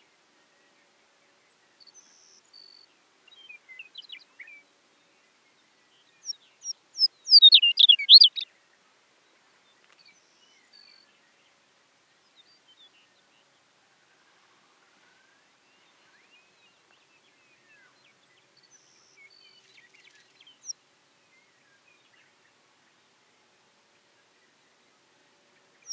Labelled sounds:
Chestnut-collared Longspur (Calcarius ornatus)